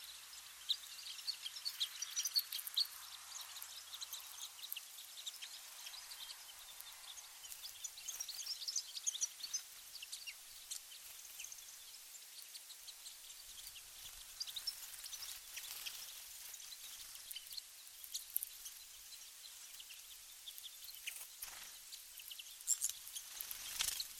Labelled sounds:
Red Crossbill (Loxia curvirostra)